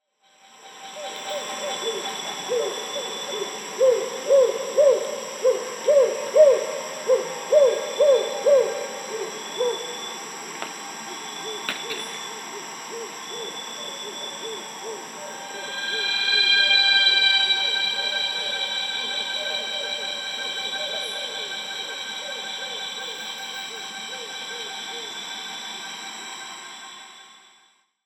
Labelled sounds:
White-crowned Hornbill (Berenicornis comatus)
- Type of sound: song
- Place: Trail to Krung Ching Waterfall, Khao Luang National Park, Thailand
- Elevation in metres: 300
- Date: 2016-04-20 18:30